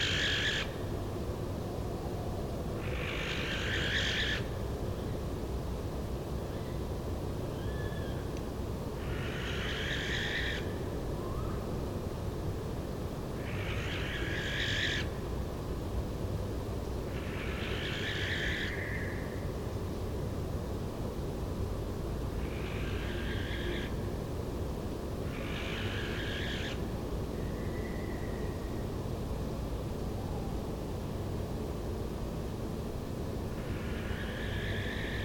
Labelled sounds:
Western Barn Owl (Tyto alba)